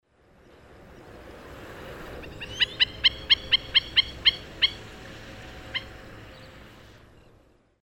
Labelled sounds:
Black-necked Stilt (Himantopus mexicanus)
- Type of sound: calls in flight
- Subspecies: mexicanus
- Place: Manabí: Pedernales, Ecuador
- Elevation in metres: 30